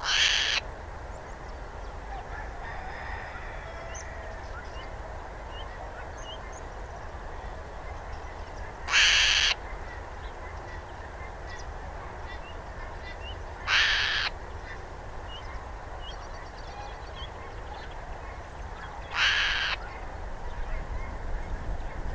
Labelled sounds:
Black-winged Kite (Elanus caeruleus)